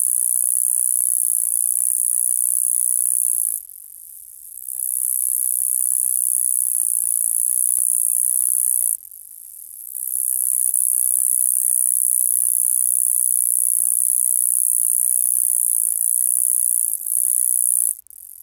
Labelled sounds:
Heath Bushcricket (Gampsocleis glabra)
- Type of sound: calling song